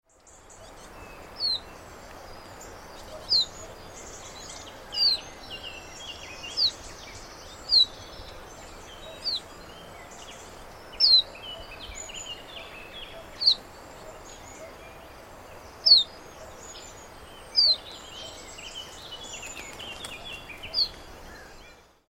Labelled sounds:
Iberian Chiffchaff (Phylloscopus ibericus)
- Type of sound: call
- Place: Sisalde, Ames, A Coruña, Galicia, Spain
- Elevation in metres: 30
- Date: 2021-06-13 08:00